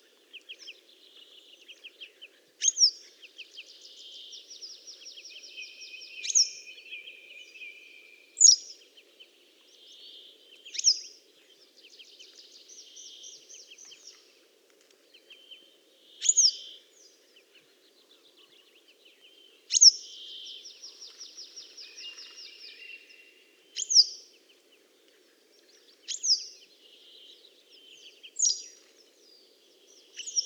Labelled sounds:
Western Yellow Wagtail (Motacilla flava)
- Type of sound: song